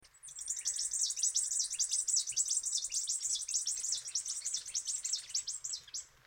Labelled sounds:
Black-chested Sparrow (Peucaea humeralis)
- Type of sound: song
- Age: adult
- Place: San Agustín Tetlama, Temixco Municipality, Morelos, Mexico
- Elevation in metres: 1300
- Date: 2021-12-15 08:30